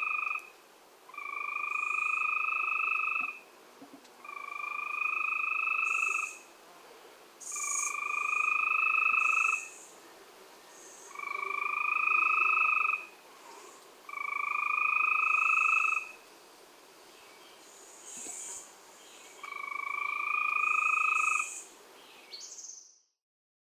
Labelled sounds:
Spillmann's Tapaculo (Scytalopus spillmanni)
- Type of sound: song